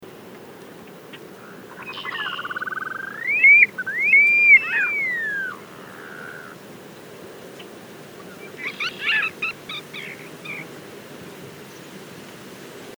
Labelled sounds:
Upland Sandpiper (Bartramia longicauda)
- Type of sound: call, song
- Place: Munuscong Potholes, Chippewa County, Michigan, United States
- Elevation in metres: 190
- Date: 2021-05-29 15:14